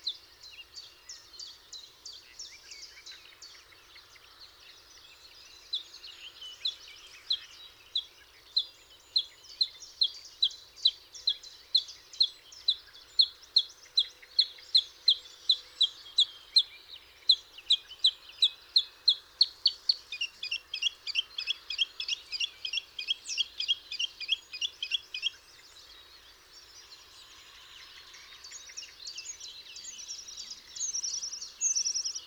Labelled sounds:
Bluethroat (Luscinia svecica)
- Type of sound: song